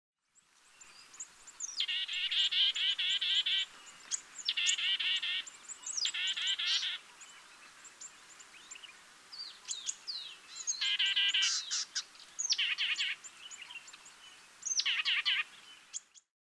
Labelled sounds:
Acacia Tit (Melaniparus thruppi)
- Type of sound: call
- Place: Negele - Yabello road, Ethiopia
- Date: 2015-12-14 15:30